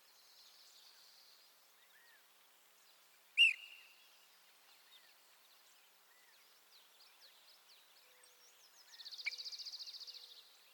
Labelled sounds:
Ash-throated Flycatcher (Myiarchus cinerascens)
- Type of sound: call